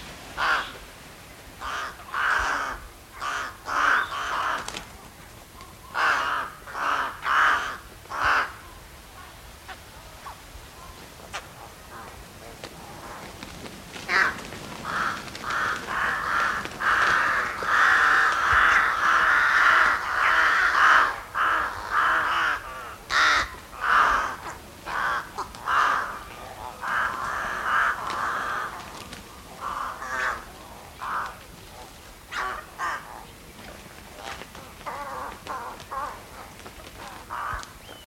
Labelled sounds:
Rook (Corvus frugilegus)
- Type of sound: call